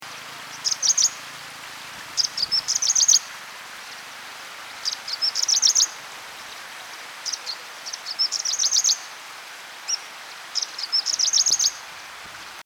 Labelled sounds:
Grey-breasted Prinia (Prinia hodgsonii)
- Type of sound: song
- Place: Kasurdi, Pune, Maharashtra, India
- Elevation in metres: 950
- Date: 2014-08-01 11:03